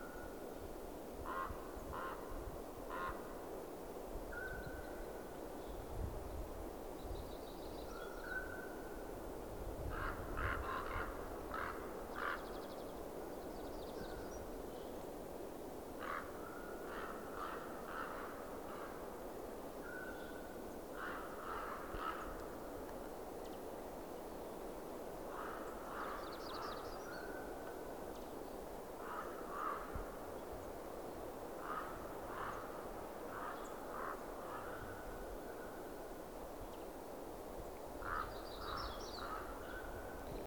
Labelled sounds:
Northern Raven (Corvus corax)
- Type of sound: call